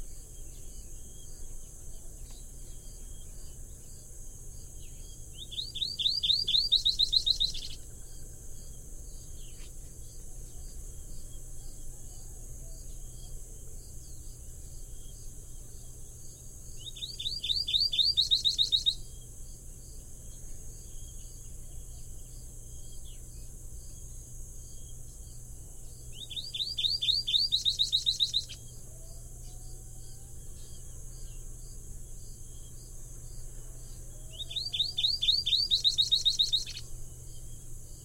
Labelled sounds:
Morelet's Seedeater (Sporophila morelleti)
- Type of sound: song